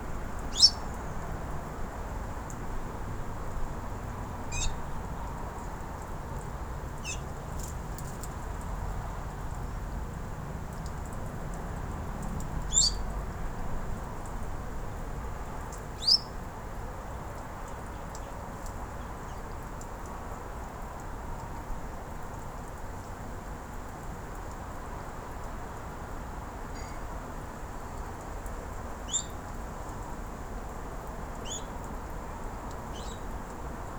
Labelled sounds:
Common Chiffchaff (Phylloscopus collybita)
- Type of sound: call
- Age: adult
- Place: Bergen, Bergen, Vestland, Norway
- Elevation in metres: 90
- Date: 2020-07-29 16:00
- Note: Feeding adult